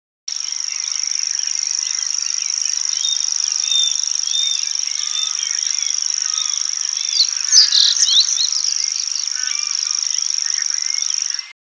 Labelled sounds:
Common Grasshopper Warbler (Locustella naevia)
- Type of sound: dawn song, song
- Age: adult
- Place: Zellsee Südteich, Weilheim-Schongau (near Wessobrunn), Oberbayern, Bayern, Germany
- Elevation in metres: 600
- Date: 2022-05-11 06:20
- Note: at the edge of the reed, end of dawn